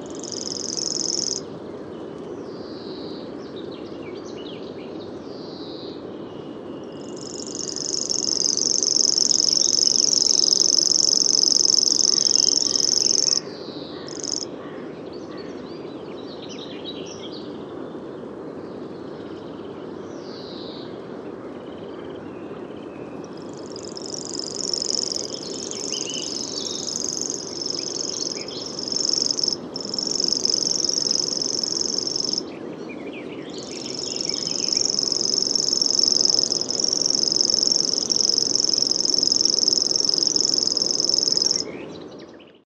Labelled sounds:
Common Grasshopper Warbler (Locustella naevia)
- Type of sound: song